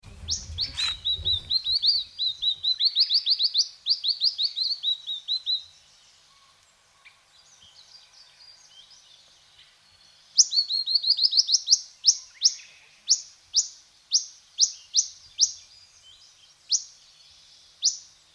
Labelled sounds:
Chinese Leaf Warbler (Phylloscopus yunnanensis)
- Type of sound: call
- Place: Lingshan, Mentougou, Beijing Shi, China
- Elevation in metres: 1600
- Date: 2023-06-18 07:30